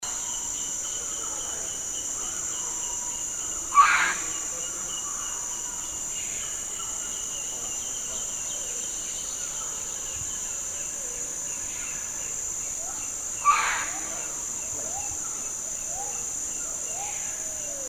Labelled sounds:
Trumpet Manucode (Phonygammus keraudrenii)
- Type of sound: song
- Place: Kiunga Boys Town Road, Papua New Guinea
- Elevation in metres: 170
- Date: 2009-07-14 10:00
- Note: calling at intervals from exposed top of high dead trunk